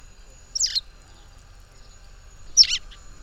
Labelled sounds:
White Wagtail (Motacilla alba)
- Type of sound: call
- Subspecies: alba
- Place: HaArava Region (near Eilat), Be'er Sheva, South District, Israel
- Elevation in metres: 10
- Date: 2019-03-27 11:30